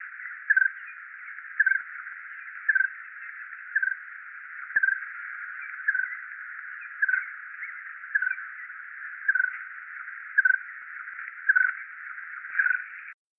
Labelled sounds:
Red-fronted Tinkerbird (Pogoniulus pusillus)
- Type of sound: call
- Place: Babati, Arusha Region, Tanzania
- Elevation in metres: 950
- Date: 2018-06-09 11:00
- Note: At the entrance to the park Thank you for help Bernard